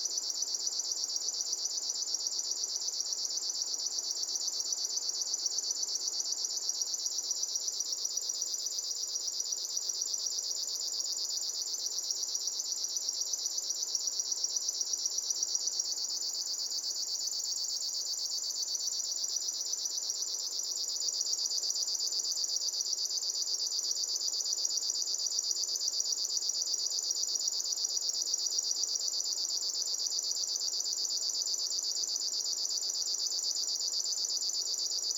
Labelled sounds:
River Warbler (Locustella fluviatilis)
- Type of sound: song